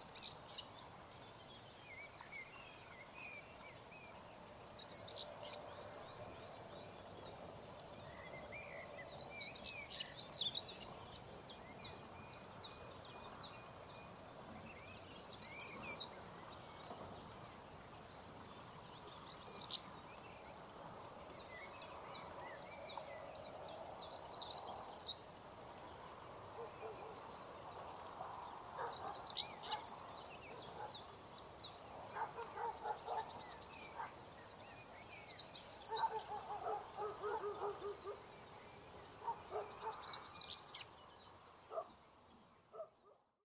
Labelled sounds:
European Stonechat (Saxicola rubicola)
- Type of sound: song